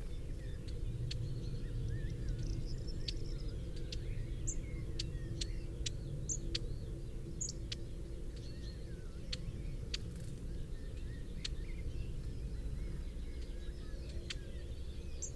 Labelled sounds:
Long-tailed Tit (Aegithalos caudatus)
- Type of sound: call